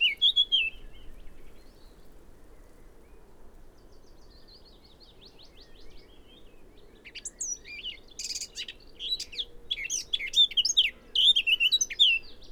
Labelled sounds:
Eurasian Blackcap (Sylvia atricapilla)
- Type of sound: song